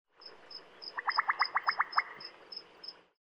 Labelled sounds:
Slender-tailed Nightjar (Caprimulgus clarus)
- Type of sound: call
- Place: Bilen Lodge area, Ethiopia
- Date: 2015-12-07 5:30